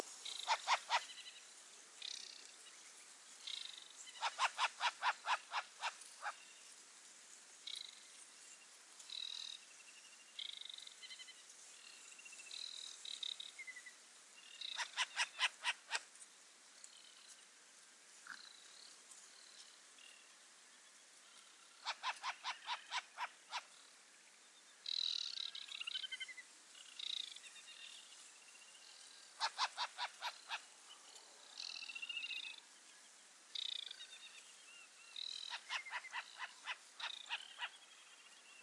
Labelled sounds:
Short-eared Owl (Asio flammeus)
- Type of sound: alarm call
- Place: Lawki Swamp, Biebrza NP, Gm. Trzcianne, moniecki, podlaskie, Poland
- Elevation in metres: 100
- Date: 2020-05-21 20:30